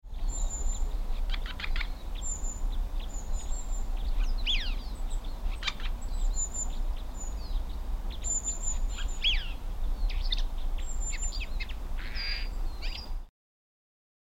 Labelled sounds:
Eurasian Jay (Garrulus glandarius)
- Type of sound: call
- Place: Gmina Lipowiec Kościelny, mławski, mazowieckie, Poland
- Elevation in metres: 160
- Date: 2017-03-02 09:30
- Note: In 0:11 mimicry of Loxia curvirostra call